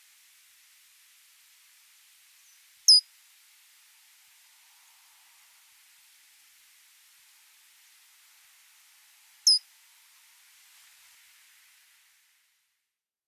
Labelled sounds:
White-bearded Helmetcrest (Oxypogon lindenii)
- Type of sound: song